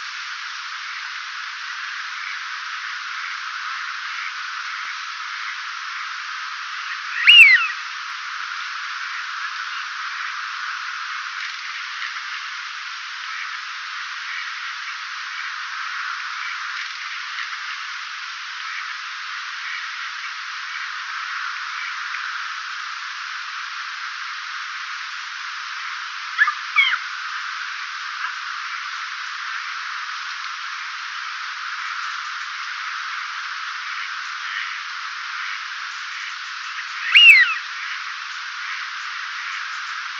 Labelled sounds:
Eurasian Wigeon (Mareca penelope)
- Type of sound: call